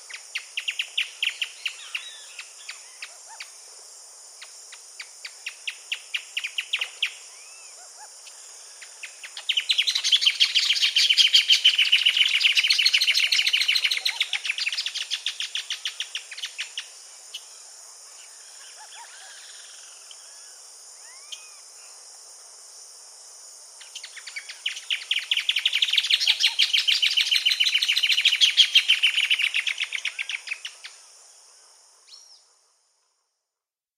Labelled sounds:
Band-tailed Hornero (Furnarius figulus)
- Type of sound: song